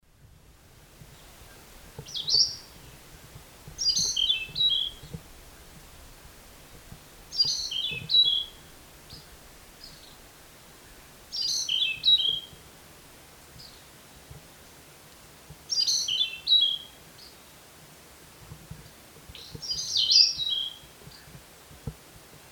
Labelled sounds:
Black-headed Nightingale-Thrush (Catharus mexicanus)
- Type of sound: song
- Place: Cerro Musún, Nicaragua
- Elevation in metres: 1150
- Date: 2011-03-26